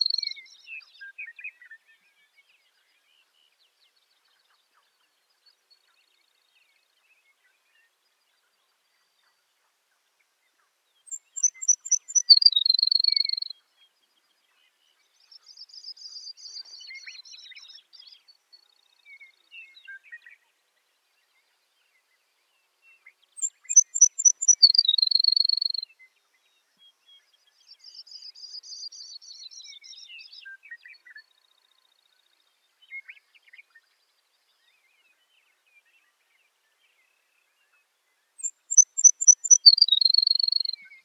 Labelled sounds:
Baird's Sparrow (Centronyx bairdii)
- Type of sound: song